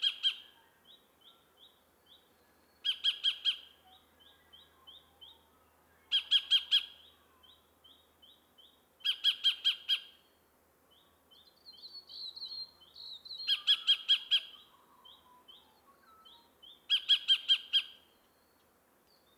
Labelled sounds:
Sacred Kingfisher (Todiramphus sanctus)
- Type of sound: song